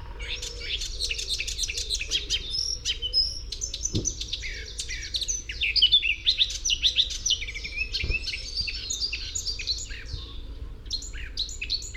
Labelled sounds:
Eurasian Blackcap (Sylvia atricapilla)
- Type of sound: song